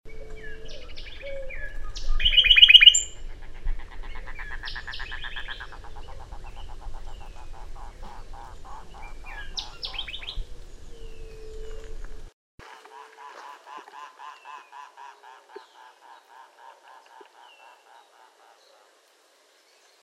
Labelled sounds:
Mangrove Cuckoo (Coccyzus minor)
- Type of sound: call
- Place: Parque La Colorada, Álamos, Sonora, Mexico
- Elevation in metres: 400
- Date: 2018-07-25 08:18
- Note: not seen; fragment/heavy overlay of wren at the start; interval shortened at 0:12 and another fragment added from two minutes later